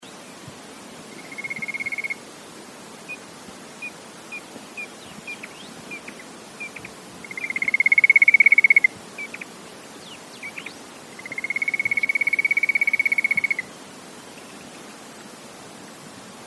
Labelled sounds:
Olive-crowned Crescentchest (Melanopareia maximiliani)
- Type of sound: presumed duet
- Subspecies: argentina
- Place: Catamarca: 3.3 km W Las Juntas, Argentina
- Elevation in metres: 1980
- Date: 2022-11-22 16:44